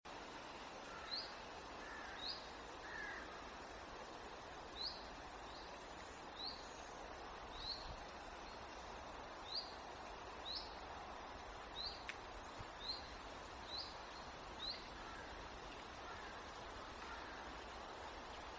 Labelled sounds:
Common Chiffchaff (Phylloscopus collybita)
- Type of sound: call
- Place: Margem do Rio Minho, Vila Nova de Cerveira, Viana do Castelo, Portugal
- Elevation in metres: 0
- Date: 2019-02-02 12:45